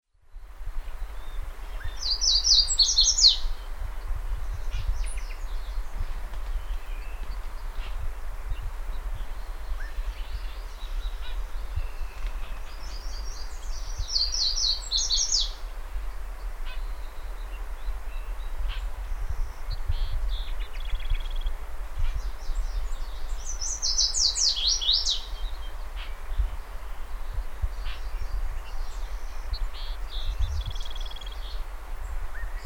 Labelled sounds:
American Yellow Warbler (Setophaga aestiva)
- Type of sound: song
- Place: Page Springs, Harney County, Oregon, United States
- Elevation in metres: 1300
- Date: 2020-07-13 06:28